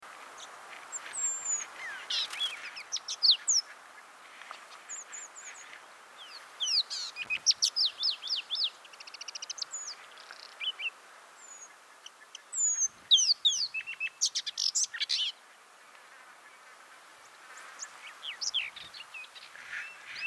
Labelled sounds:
Sabota Lark (Calendulauda sabota)
- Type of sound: song
- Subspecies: sabota
- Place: Polokwane Game Reserve, Polokwane, Limpopo, South Africa
- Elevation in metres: 1300
- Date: 2019-10-29 16:29